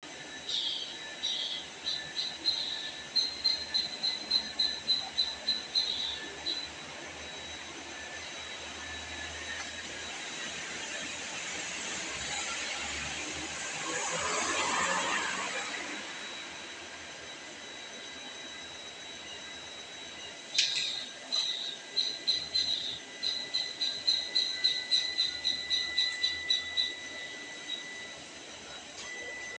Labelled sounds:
Burrowing Owl (Athene cunicularia)
- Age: adult
- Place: Los Esteros (near Manta), Manta, Manabí, Ecuador
- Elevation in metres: 20
- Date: 2021-12-16 21:41